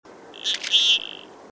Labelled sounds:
Common Goldeneye (Bucephala clangula)
- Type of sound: call
- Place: Huizerpier, Huizen, Netherlands
- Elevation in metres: 0
- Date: 2008-12-07 09:00
- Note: display call of male